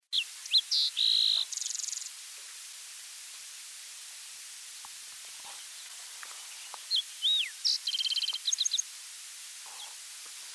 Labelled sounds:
Green-tailed Towhee (Pipilo chlorurus)
- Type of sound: song
- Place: Rose Mine Valley, San Bernardino Mountains, San Bernardino, California, United States
- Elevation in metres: 2100
- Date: 1995-06-22 08:00